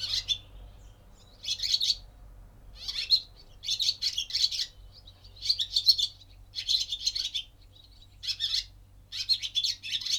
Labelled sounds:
Barn Swallow (Hirundo rustica)
- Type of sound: song